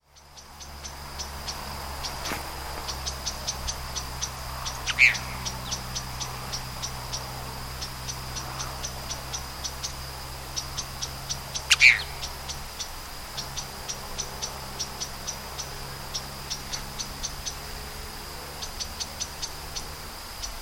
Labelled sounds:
Cassin's Kingbird (Tyrannus vociferans)
- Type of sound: call
- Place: Nentón, Huehuetenango, Guatemala
- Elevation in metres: 1200
- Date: 2016-12-13 07:00